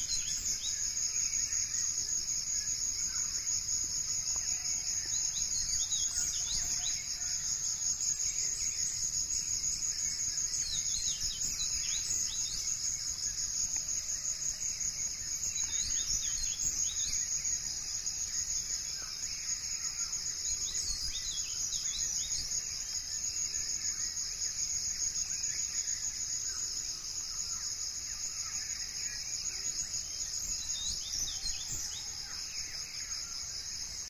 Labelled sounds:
Black-crowned White-eye (Zosterops atrifrons)
- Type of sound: dawn song